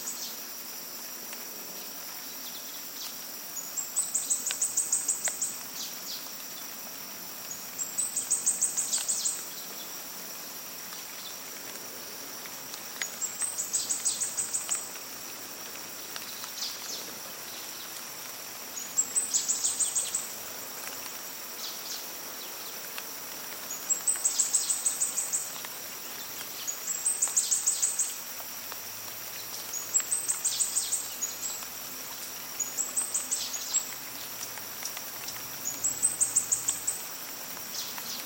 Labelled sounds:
Plain Flowerpecker (Dicaeum minullum)
- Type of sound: call